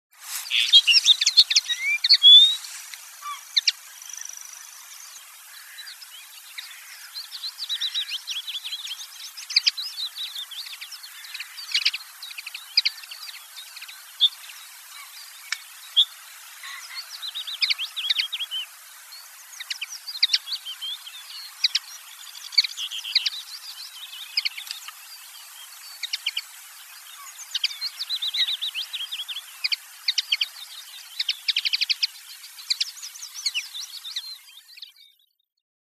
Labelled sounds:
Common Linnet (Linaria cannabina)
- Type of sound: call, song
- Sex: male
- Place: Biervliet, Terneuzen, Zeeland, Netherlands
- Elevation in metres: 0
- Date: 2011-04-16 10:00
- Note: Locatie: Biervliet, Braakman natuurinrichting met depressies